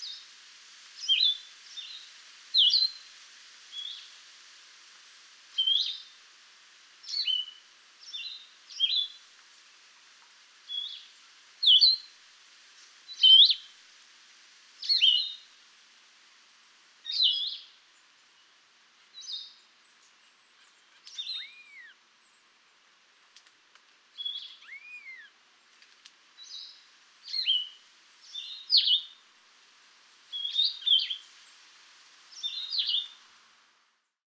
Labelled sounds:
Blue-headed Vireo (Vireo solitarius)
- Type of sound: song